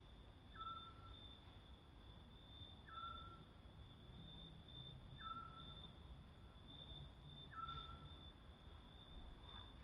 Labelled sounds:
Eurasian Scops Owl (Otus scops)
- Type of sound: call
- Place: Pordenone, Provincia di Pordenone, Friuli-Venezia Giulia, Italy
- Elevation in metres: 30
- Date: 2021-07-24 21:46